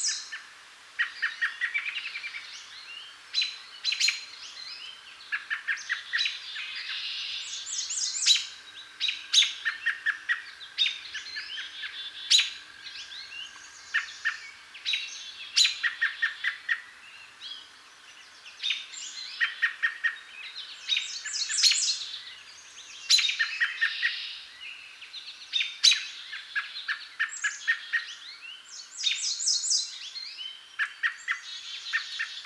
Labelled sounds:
American Robin (Turdus migratorius)